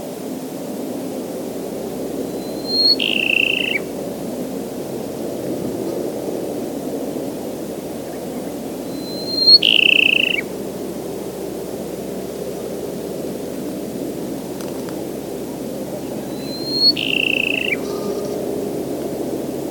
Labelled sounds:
African Rock Pipit (Anthus crenatus)
- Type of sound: song